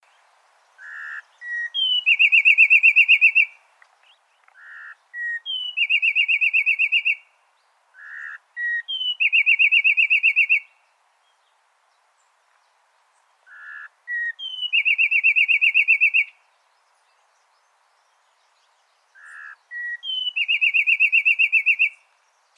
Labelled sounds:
Peruvian Wren (Cinnycerthia peruana)
- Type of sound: song
- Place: Above San Antonio, Satipo, Junín, Peru
- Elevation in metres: 1600
- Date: 2015-06-05 08:00